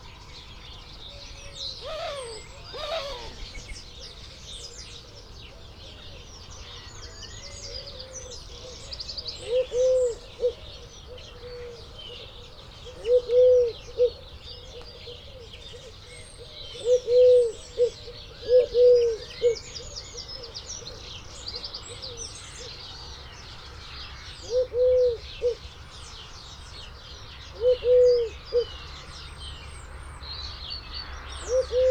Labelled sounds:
Eurasian Collared Dove (Streptopelia decaocto)
- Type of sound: call, flight call, song
- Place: Ryedale District (near Helperthorpe), North Yorkshire, England, United Kingdom
- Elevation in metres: 80
- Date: 2019-03-02 07:08
- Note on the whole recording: Collared dove song ... call ... not filtered ... pre-amplified mics in SASS ... background noise ... taken from extended recording